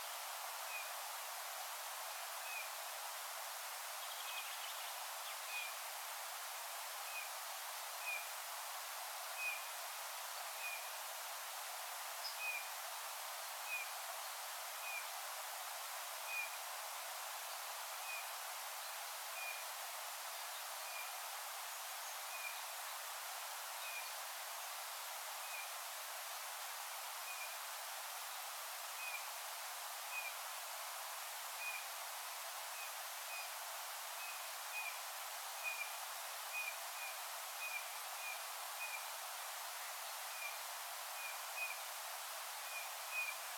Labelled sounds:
Eurasian Bullfinch (Pyrrhula pyrrhula)
- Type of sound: call